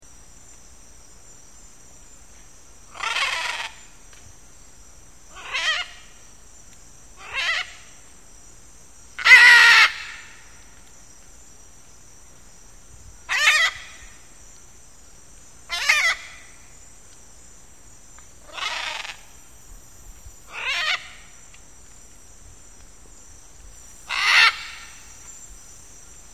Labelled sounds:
Red-and-green Macaw (Ara chloropterus)
- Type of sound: call
- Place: Andrew's Camp, Noel Kempff Mercado NP, Santa Cruz, Bolivia
- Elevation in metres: 200
- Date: 1994-03-06 18:05
- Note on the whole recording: Perched high up in a tall tree, then flies away. In muddy and open forest